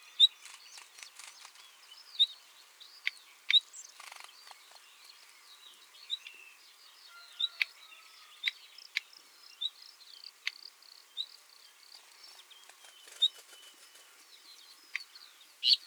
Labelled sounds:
Bluethroat (Luscinia svecica)
- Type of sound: alarm call, call, huit and tak calls
- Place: Les Fosses, Deux-Sèvres, Nouvelle-Aquitaine, France
- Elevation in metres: 60
- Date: 2019-05-05 09:00